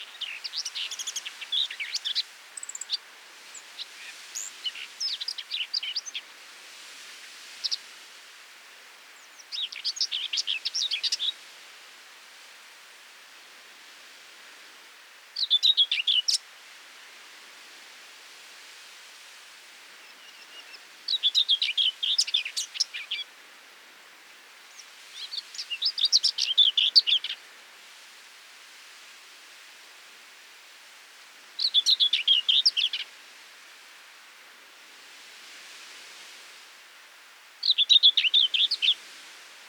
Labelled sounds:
Common Whitethroat (Curruca communis)
- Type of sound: song
- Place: Gedser, Gedser bird observatory and ringing station (GFU), Denmark
- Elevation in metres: 2
- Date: 2009-05-26 15:56
- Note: Advance song imitating: Common Linnet, Barn Swallow, white wagtail (call)